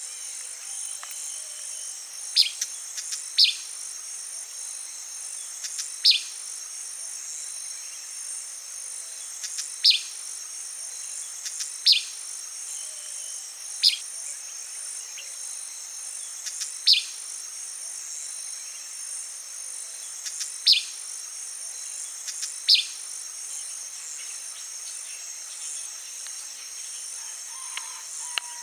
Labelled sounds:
Red-faced Cisticola (Cisticola erythrops)
- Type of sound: song
- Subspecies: erythrops
- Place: Twifo, Central, Ghana
- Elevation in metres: 150
- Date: 2018-04-30 06:00
- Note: Three birds about 5 meters high with one bird calling